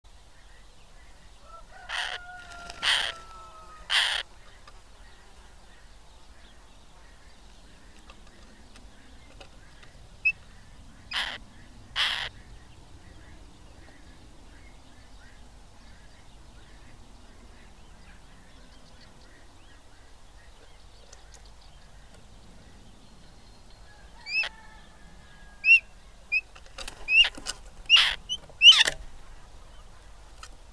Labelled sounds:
Black-winged Kite (Elanus caeruleus)
- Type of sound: call, flight call
- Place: espartinas, sevilla, andalucía, Spain
- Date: 2017-01-13